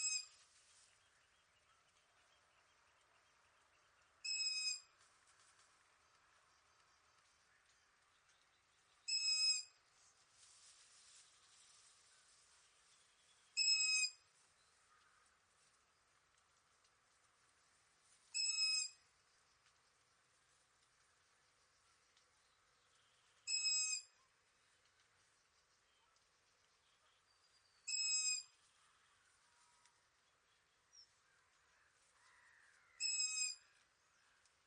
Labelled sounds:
Long-eared Owl (Asio otus)
- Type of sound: call